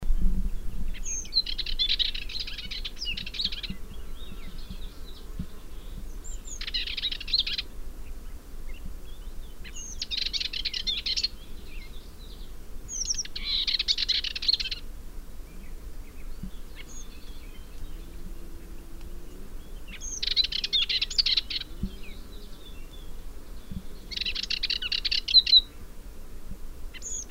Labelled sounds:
Dartford Warbler (Curruca undata)
- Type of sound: song
- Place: Bocchigliero (CS), Italy
- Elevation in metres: 1000
- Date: 2012-07-11 07:24